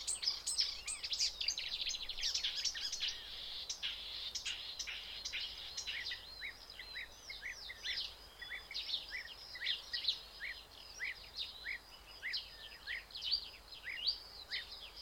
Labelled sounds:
Marsh Warbler (Acrocephalus palustris)
- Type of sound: song